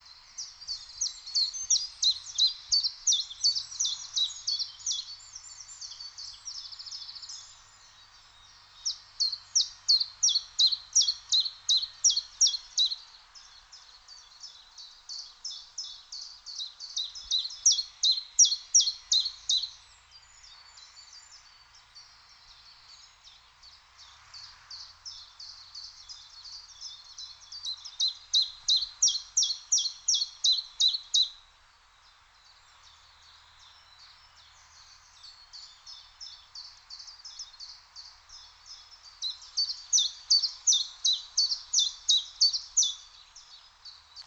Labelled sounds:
Common Chiffchaff (Phylloscopus collybita)
- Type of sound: song
- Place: Westbroek, De Bilt, Utrecht, Netherlands
- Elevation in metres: 0
- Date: 2015-04-08 14:00
- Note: Slightly off the normal characteristic song